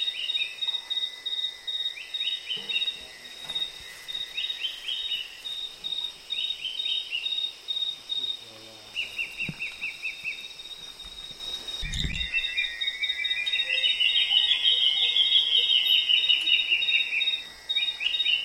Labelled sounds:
Philippine Hawk-Cuckoo (Hierococcyx pectoralis)
- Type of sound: song